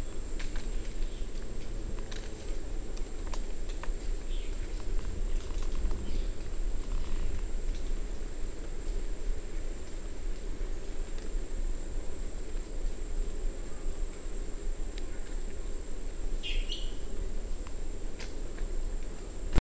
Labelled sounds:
Dwarf Tyrant-Manakin (Tyranneutes stolzmanni)
- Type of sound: song